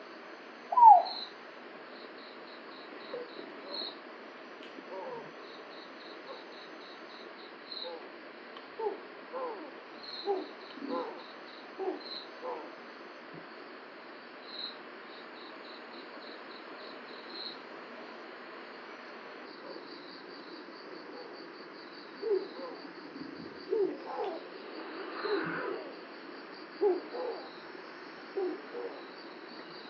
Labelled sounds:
Collared Scops Owl (Otus lettia)
- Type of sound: song
- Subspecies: erythrocampe
- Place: Pak Sha O, Sai Kung District, New Territories, Hong Kong, China
- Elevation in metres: 70
- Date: 2020-10-27 06:00
- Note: Single song note followed by quieter calls presumed to be this species. Evergreen broadleaf secondary forest. Normalised, 10dB NR, 24dB LP 3kHz